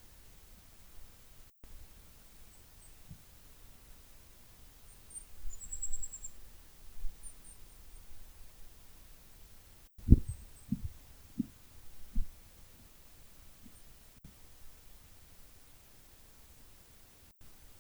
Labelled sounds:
Short-tailed Grasswren (Amytornis merrotsyi)
- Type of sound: call